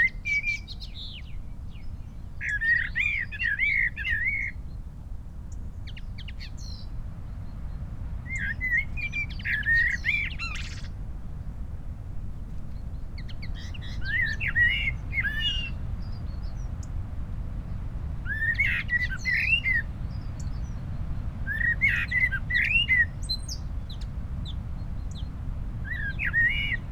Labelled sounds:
Common Blackbird (Turdus merula)
- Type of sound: song